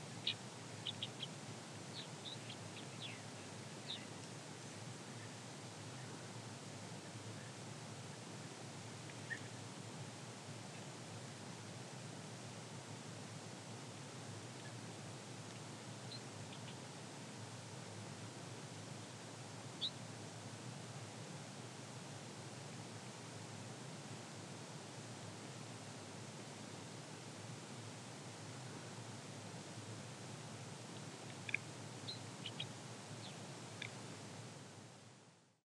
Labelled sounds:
Grey-crowned Rosy Finch (Leucosticte tephrocotis)
- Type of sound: call